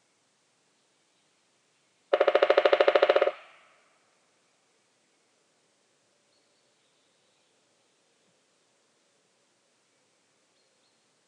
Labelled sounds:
Eurasian Three-toed Woodpecker (Picoides tridactylus)
- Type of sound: drumming